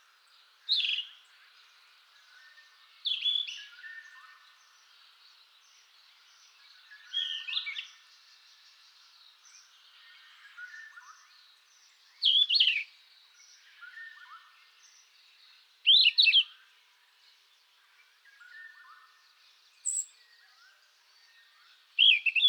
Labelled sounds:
Yellow-rumped Flycatcher (Ficedula zanthopygia)
- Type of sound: song